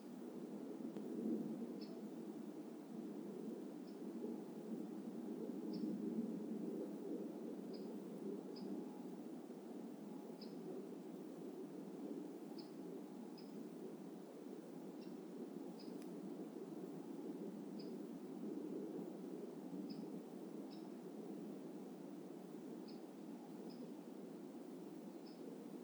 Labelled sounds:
Great Spotted Woodpecker (Dendrocopos major)
- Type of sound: alarm call